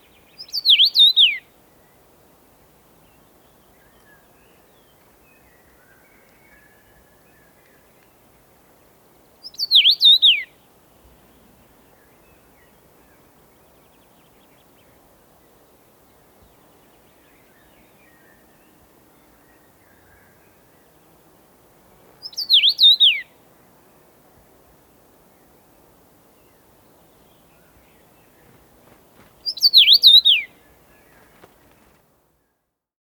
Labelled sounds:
Common Rosefinch (Carpodacus erythrinus)
- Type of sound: song